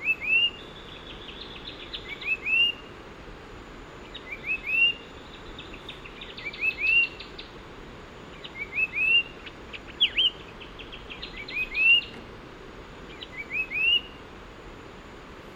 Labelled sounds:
Red-tailed Vanga (Calicalicus madagascariensis)